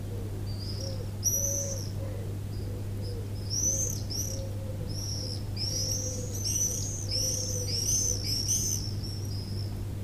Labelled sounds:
Common Swift (Apus apus)
- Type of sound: call
- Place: Roosendaal, Roosendaal, Noord-Brabant, Netherlands
- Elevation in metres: 10
- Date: 2021-07-18 07:18